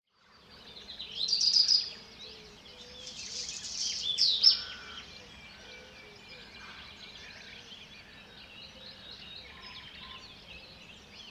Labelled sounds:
Black Redstart (Phoenicurus ochruros)
- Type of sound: song
- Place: Cordes-sur-Ciel, Tarn, Occitanie, France
- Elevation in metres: 280
- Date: 2022-05-25 06:25